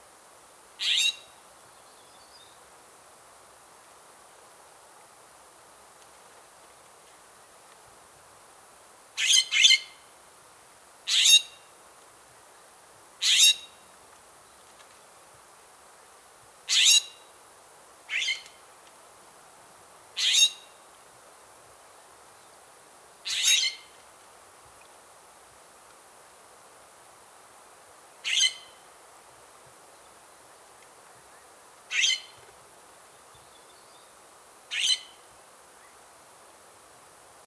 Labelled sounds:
Woodhouse's Scrub Jay (Aphelocoma woodhouseii)
- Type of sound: call